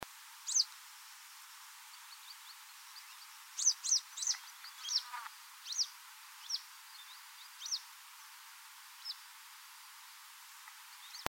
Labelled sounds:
Western Yellow Wagtail (Motacilla flava)
- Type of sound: call
- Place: Paul da Barroca, Alcochete Municipality, Setúbal, Portugal
- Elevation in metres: 0
- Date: 2018-08-01 10:00